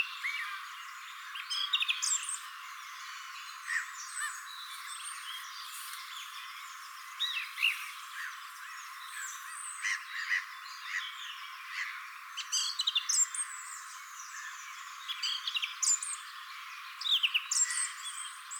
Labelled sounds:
Song Thrush (Turdus philomelos)
- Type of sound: song